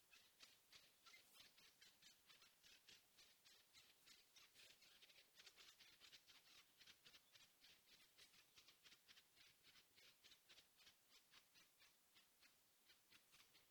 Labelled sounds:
Eurasian Reed Warbler (Acrocephalus scirpaceus)
- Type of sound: song